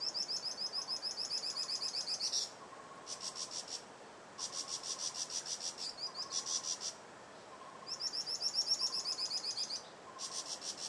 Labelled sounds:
Grey-cheeked Fulvetta (Alcippe morrisonia)
- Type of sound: call